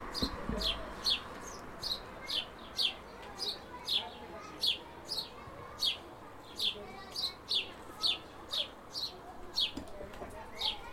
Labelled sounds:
House Sparrow (Passer domesticus)
- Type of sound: call
- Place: Tarragonès (near Cambrils), Tarragona, Catalunya, Spain
- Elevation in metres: 30
- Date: 2020-05-09 18:30